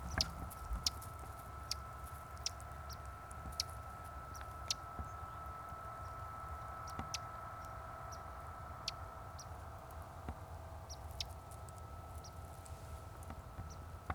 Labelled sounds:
Lincoln's Sparrow (Melospiza lincolnii)
- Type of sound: call, flight call
- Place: 4 (near Mansfield), Red River Parish, Louisiana, United States
- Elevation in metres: 40
- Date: 2014-12-10 15:09